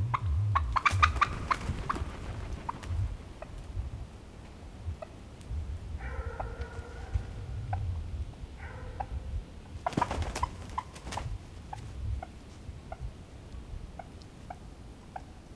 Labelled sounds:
Wild Turkey (Meleagris gallopavo)
- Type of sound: call